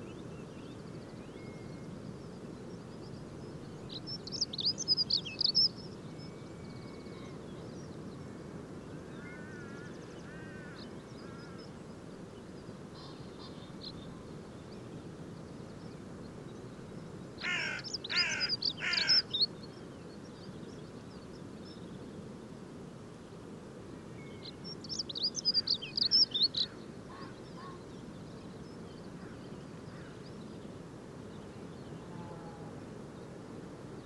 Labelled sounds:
Dunnock (Prunella modularis)
- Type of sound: song